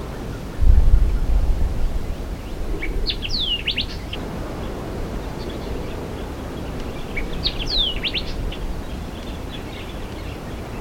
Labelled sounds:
White-eyed Vireo (Vireo griseus)
- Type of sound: song